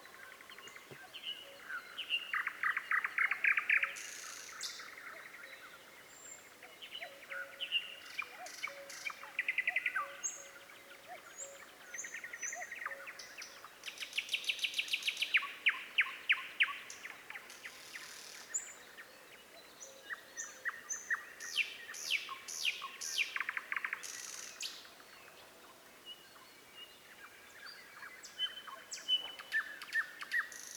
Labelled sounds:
Thrush Nightingale (Luscinia luscinia)
- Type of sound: song